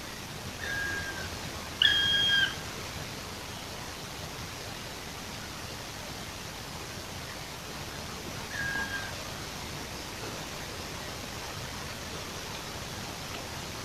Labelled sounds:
Black Woodpecker (Dryocopus martius)
- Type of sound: call